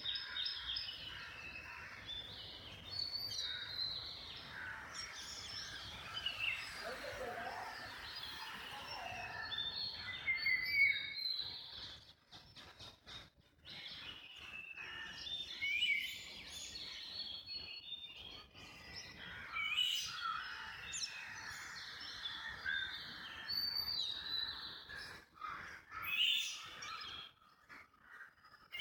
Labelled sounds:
Indian Golden Oriole (Oriolus kundoo)
- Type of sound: call